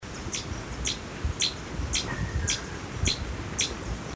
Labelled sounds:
Sparkling Violetear (Colibri coruscans)
- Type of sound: song
- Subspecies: coruscans
- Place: Loja: Celica mts.: w-slope between Celica and Guachanamá, Ecuador
- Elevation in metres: 2450
- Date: 1991-04-11 17:35